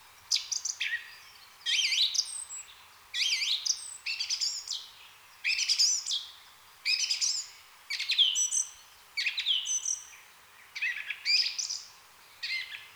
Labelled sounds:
Song Thrush (Turdus philomelos)
- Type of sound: song